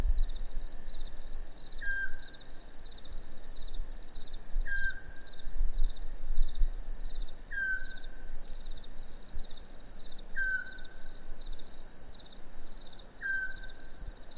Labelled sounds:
Eurasian Scops Owl (Otus scops)
- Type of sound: song
- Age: adult
- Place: Arc et Senans (near Arc-et-Senans), Doubs, Bourgogne-Franche-Comté, France
- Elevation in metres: 240
- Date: 2021-05-12 21:30